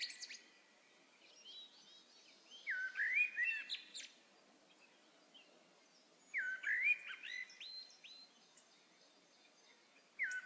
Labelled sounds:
Common Blackbird (Turdus merula)
- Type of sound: song